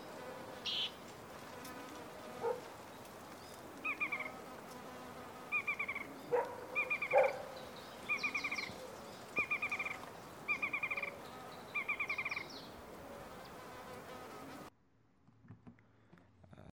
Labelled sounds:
Unicolored Tapaculo (Scytalopus unicolor)
- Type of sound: song